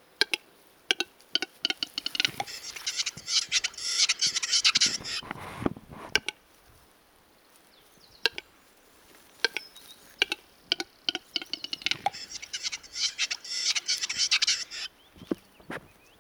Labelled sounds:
Western Capercaillie (Tetrao urogallus)
- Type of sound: song